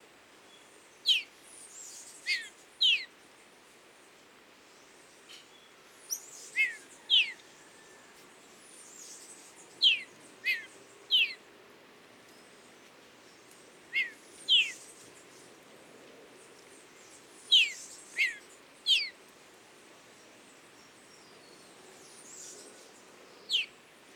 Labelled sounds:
Lesser Antillean Saltator (Saltator albicollis)
- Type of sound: call, song
- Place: Mon Repos, Praslin, St Lucia
- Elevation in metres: 50
- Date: 1998-03-06 12:00
- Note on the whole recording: song or call?